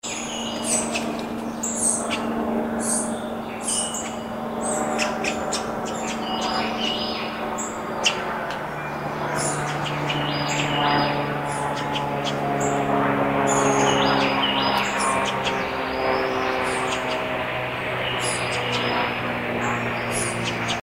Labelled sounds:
Red-bellied Woodpecker (Melanerpes carolinus)
- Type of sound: begging call, call
- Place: Cove Lake State Park, Caryville, Tenessee, United States
- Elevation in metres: 400
- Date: 2012-05-16
- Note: A fledged bird begging from an adult that was bringing it food, plane ruins the recording